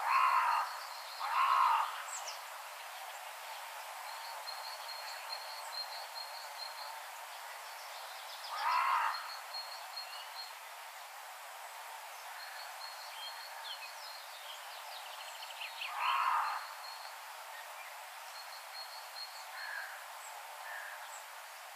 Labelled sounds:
Carrion Crow (Corvus corone)
- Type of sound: call